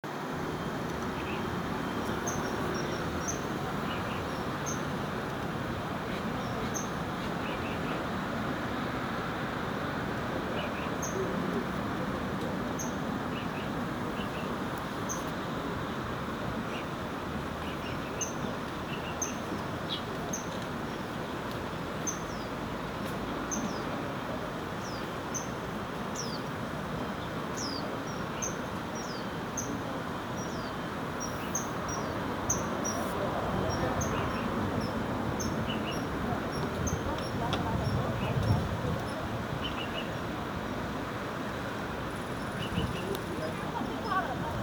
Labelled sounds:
Common Kingfisher (Alcedo atthis)
- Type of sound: call
- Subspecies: bengalensis
- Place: NTU Ecological Pond, Taipei City, Taiwan
- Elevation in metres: 10
- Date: 2021-02-23 17:08